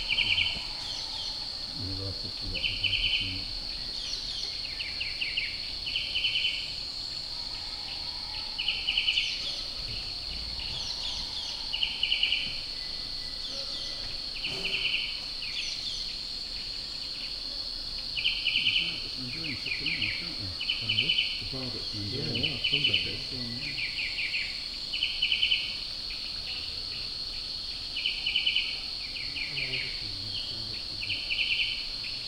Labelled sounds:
Blyth's Shrike-babbler (Pteruthius aeralatus)
- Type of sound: song